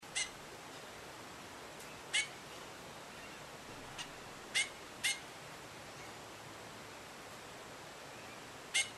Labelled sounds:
Giant Cowbird (Molothrus oryzivorus)
- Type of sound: call
- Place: San Martín, Meta, Colombia
- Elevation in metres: 420
- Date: 2013-09-18 07:00